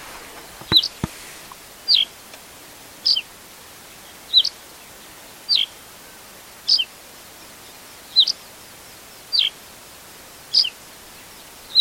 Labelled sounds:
Nicholson's Pipit (Anthus nicholsoni)
- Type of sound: song
- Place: Graaff-Reinet, Western District, Eastern Cape, South Africa
- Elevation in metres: 1100
- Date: 2018-02-28 09:00